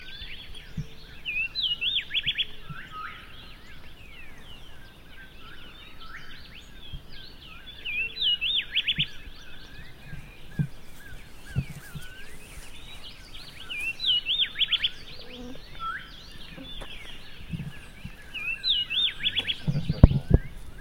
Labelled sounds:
Speckle-breasted Wren (Pheugopedius sclateri)
- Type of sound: song
- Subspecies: paucimaculatus
- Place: Via Achima/Los Corrales, near Reserva Jorupe (sharp S-curve), Macara, Loja, Ecuador
- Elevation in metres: 884
- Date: 2020-02-08 07:31